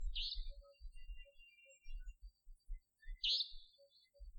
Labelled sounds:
Savanna Nightjar (Caprimulgus affinis)
- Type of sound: call
- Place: Tirupati, Chittoor, Andhra Pradesh, India
- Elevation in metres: 140
- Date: 2020-03-29 19:11